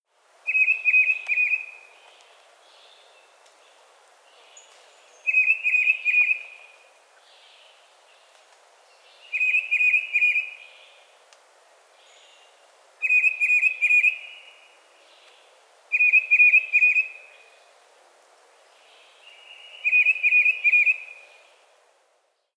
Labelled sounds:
Tufted Titmouse (Baeolophus bicolor)
- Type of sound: song
- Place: Crow's Nest Natural Area Preserve, Stafford County, Virginia, United States
- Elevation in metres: 50
- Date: 2017-06-10 13:40
- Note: Field Number: VA2017 JRS 27